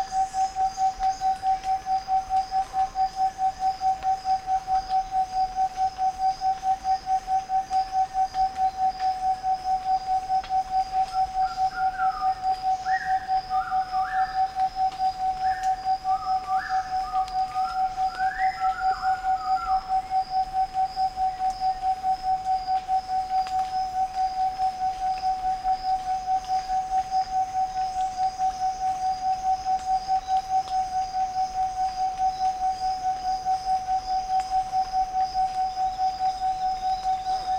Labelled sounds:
Piping Bellbird (Ornorectes cristatus)
- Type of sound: song